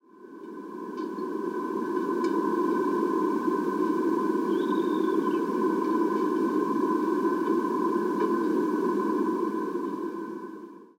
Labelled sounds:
Water Rail (Rallus aquaticus)
- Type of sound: nocturnal flight call
- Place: Ireland (near Dublin), Dun Laoghaire-Rathdown, County Dublin, Ireland
- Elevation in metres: 50
- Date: 2022-11-17 01:31